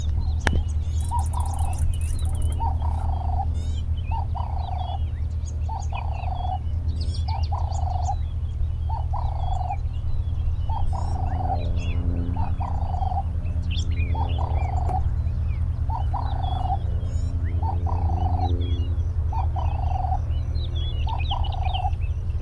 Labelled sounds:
Ring-necked Dove (Streptopelia capicola)
- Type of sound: song
- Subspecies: tropica
- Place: Nairobi National Park, Kenya
- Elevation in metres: 1540
- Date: 2023-04-01 09:30